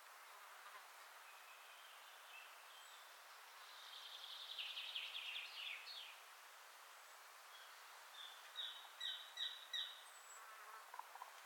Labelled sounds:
Eurasian Sparrowhawk (Accipiter nisus)
- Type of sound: alarm call